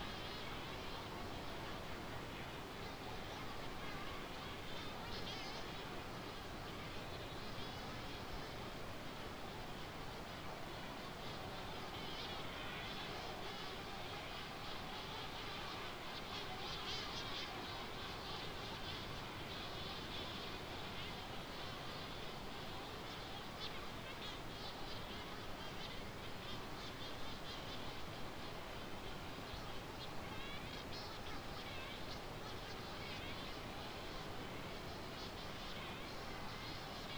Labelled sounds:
Cory's Shearwater (Calonectris borealis)